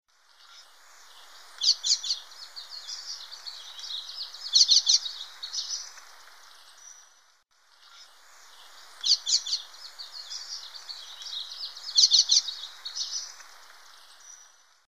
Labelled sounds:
Yellow-bellied Siskin (Spinus xanthogastrus)
- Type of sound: call
- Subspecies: xanthogastrus
- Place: Pichincha: NW of Pedro Vicente Maldonado, Ecuador
- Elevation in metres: 500